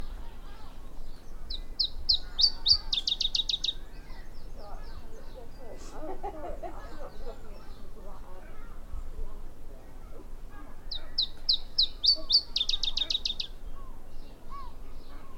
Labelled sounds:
Iberian Chiffchaff (Phylloscopus ibericus)
- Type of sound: song
- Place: Pool Road, Tresco, Isles of Scilly, England, United Kingdom
- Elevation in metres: 10
- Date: 2016-04-18 15:30
- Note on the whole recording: Bird frequenting wooded habitat: mainly Rusty Willow, Elm and sycamore, adjacent to Great Pool. Note 'see-uuu' call at 53.6 seconds. Recording unedited other than cropping at either end